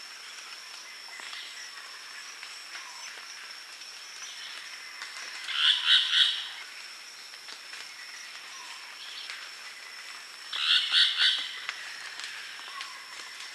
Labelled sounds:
Pernambuco Foliage-gleaner (Automolus lammi)
- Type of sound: song